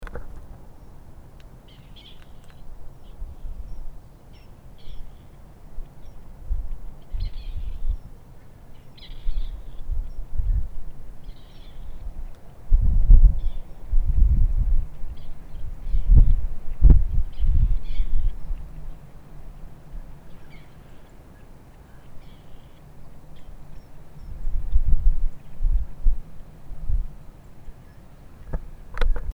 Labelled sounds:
Grey Partridge (Perdix perdix)
- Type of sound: call
- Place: Great Britain (near Sedgeford), Norfolk, England, United Kingdom
- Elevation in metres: 30
- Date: 2020-01-18 07:30